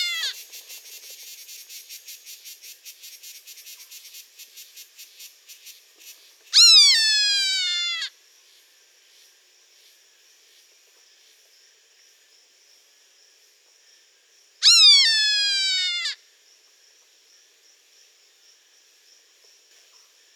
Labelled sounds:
Slender-billed Kite (Helicolestes hamatus)
- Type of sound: call